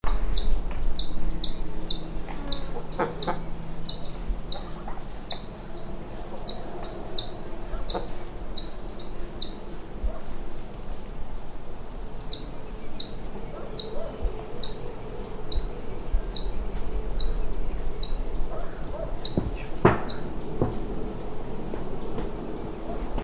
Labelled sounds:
Sparkling Violetear (Colibri coruscans)
- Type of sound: call
- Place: Rogitama, Arcabuco, Colombia
- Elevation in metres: 2600
- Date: 2018-07-12 16:52
- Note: Edited at -3dB. Two individuals next to a feeder